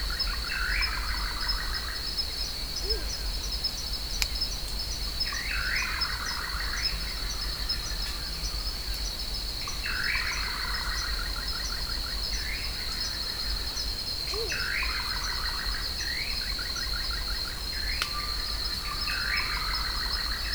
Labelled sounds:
Black-banded Owl (Strix huhula)
- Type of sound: song